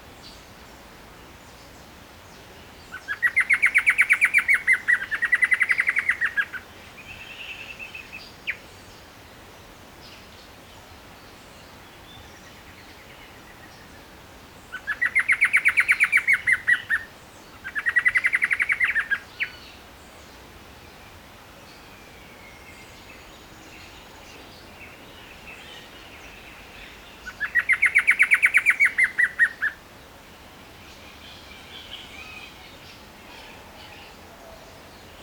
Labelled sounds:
Large-billed Antwren (Herpsilochmus longirostris)
- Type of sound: song